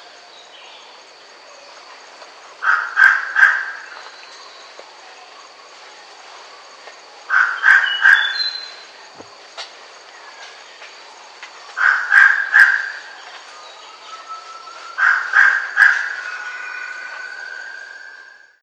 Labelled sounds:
Mountain Peacock-Pheasant (Polyplectron inopinatum)
- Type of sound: call